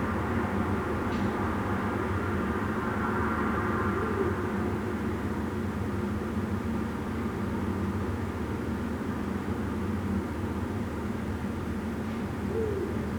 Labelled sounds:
Eurasian Eagle-Owl (Bubo bubo)
- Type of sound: song